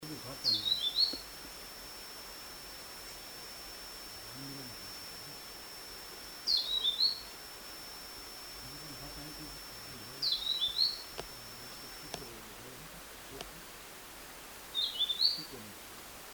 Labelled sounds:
Grey-headed Canary-flycatcher (Culicicapa ceylonensis)
- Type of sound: song
- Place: amreli gujrat india, India